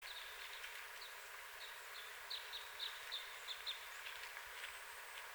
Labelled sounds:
Red Crossbill (Loxia curvirostra)
- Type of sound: flight call
- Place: Gmina Iłowo-Osada (near Iłowo-Osada), Działdowo County, Warmian-Masurian Voivodeship, Poland
- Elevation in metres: 150
- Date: 2013-10-31 10:00